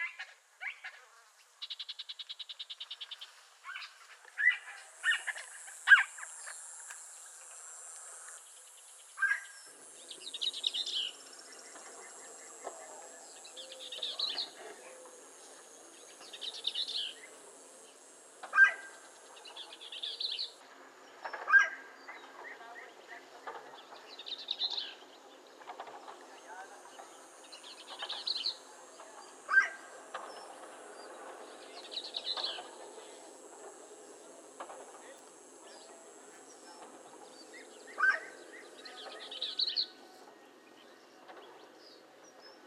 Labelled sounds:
Elegant Quail (Callipepla douglasii)